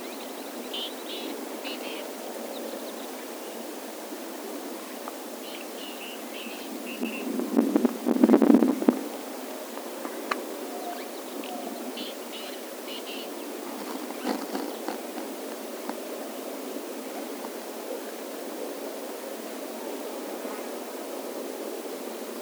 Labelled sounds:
Black Francolin (Francolinus francolinus)
- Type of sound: song